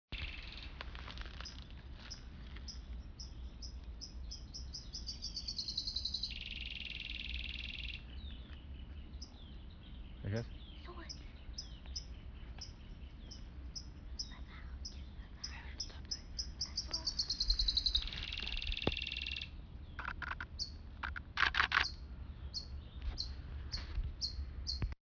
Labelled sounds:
Knysna Warbler (Bradypterus sylvaticus)
- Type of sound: song
- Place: Ferncliffe Nature Reserve, KwaZulu-Natal, South Africa
- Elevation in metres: 1000
- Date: 2017-08-27 08:30
- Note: No filtering or adjustment to original recording. Single male calling, and responding to playback of own call. Relatively open habitat for this species, spending majority of time in scrubby undergrowth